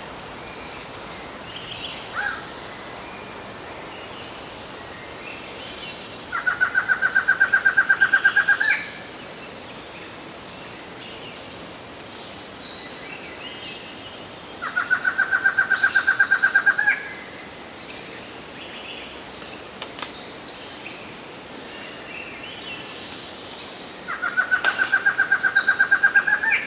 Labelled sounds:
Black-crowned Antshrike (Thamnophilus atrinucha)